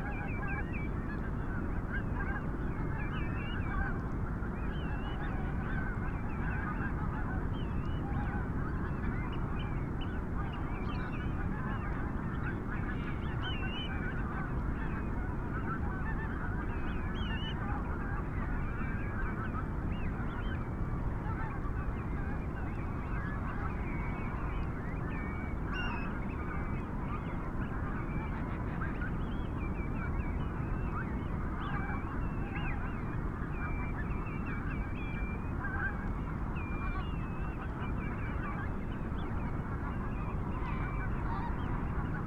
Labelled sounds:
Pink-footed Goose (Anser brachyrhynchus)